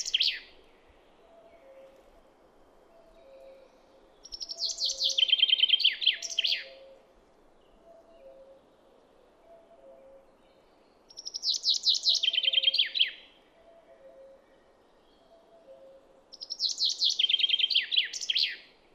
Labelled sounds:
Common Chaffinch (Fringilla coelebs)
- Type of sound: song